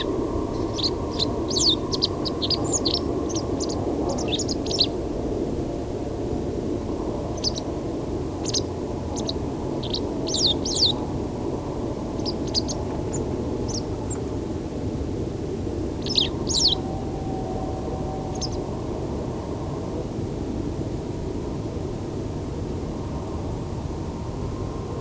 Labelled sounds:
White Wagtail (Motacilla alba)
- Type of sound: autumn singing